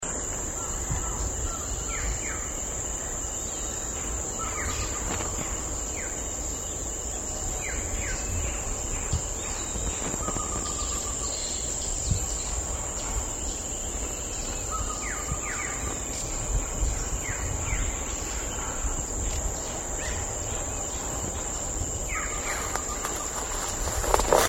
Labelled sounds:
Black Antshrike (Thamnophilus nigriceps)
- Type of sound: song
- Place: Betulia, Santander Department, Colombia
- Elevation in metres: 190
- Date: 2014-02-12 08:00